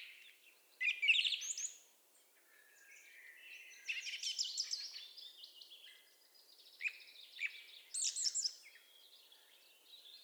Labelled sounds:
Song Thrush (Turdus philomelos)
- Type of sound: song